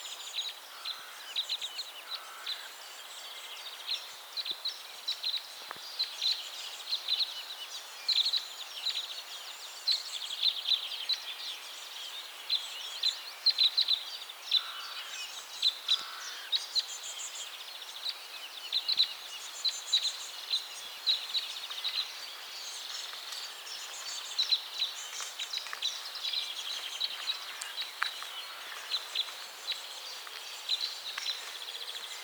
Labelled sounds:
Red Crossbill (Loxia curvirostra)
- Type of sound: call
- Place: Gedesby, along the main road Kobbelsøvej, summer-house-area-midway, Denmark
- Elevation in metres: 8
- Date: 2016-06-11 04:56
- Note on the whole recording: Flyby then came to rest and flew off again. A group of five birds possible all red. Possible breeding 10-15 km to the north